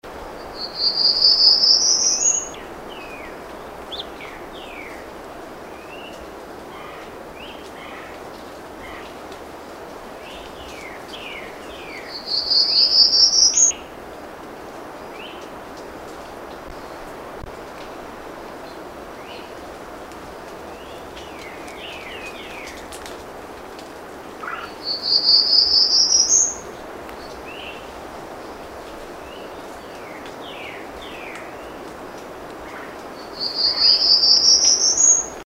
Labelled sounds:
Prairie Warbler (Setophaga discolor)
- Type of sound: song
- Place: Upper Sugarloaf Key, Monroe, Florida, United States
- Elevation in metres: 0
- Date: 2013-04-11 09:00